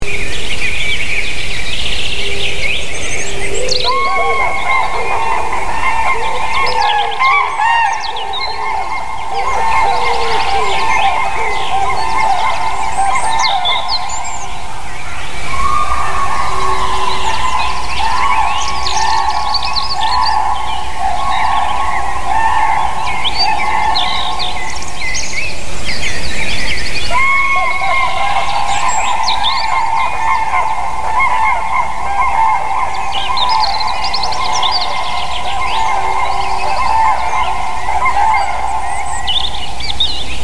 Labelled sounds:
Common Crane (Grus grus)
- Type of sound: call
- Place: Vecpils pagasts, Durbe Municipality, Latvia
- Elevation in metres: 70
- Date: 2019-04-15 07:55
- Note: Two pairs of cranes "discussing" over distance. Closer pair near the web camera tree placed at WTE-nest, probably on a wetland opening in a mixed forest, the other pair farther, probably over some forest. No modification on the recording. Sunny morning